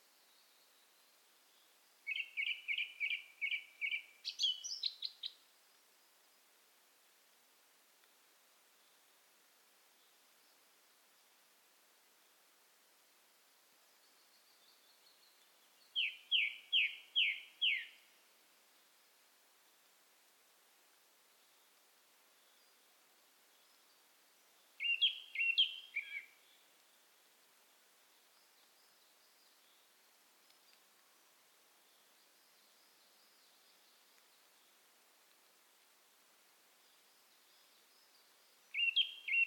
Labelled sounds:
Song Thrush (Turdus philomelos)
- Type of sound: song